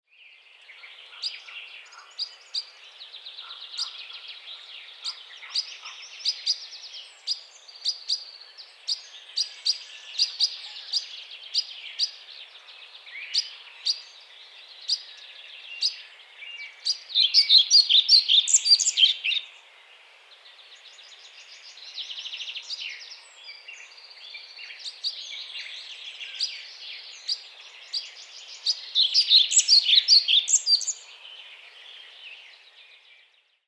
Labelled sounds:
European Pied Flycatcher (Ficedula hypoleuca)
- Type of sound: call, song
- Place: Działdowo (near Gnojenko), Działdowo County, Warmian-Masurian Voivodeship, Poland
- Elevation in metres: 150
- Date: 2015-05-27 12:00